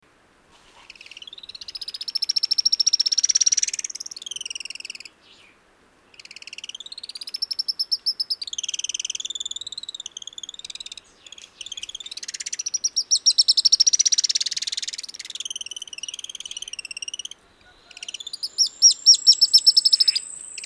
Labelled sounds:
Bolivian Spinetail (Cranioleuca henricae)
- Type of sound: call, song
- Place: Along road down to the Río Khatu; near Inquisivi, La Paz, Bolivia
- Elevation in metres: 2300
- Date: 2013-08-23 07:30
- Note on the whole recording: natural vocalization; calls and agitated song from a single bird after an aggressive encounter between four birds. While vocalizing the bird was moving low through dense scrub in arid forest